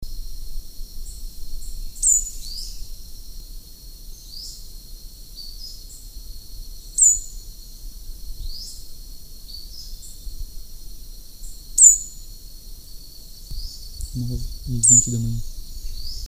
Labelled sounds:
White-rimmed Warbler (Myiothlypis leucoblephara)
- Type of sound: call
- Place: Foz Rio Monte Alegre, Chapecó, Santa Catarina, Brazil
- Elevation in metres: 500
- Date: 2010-04-16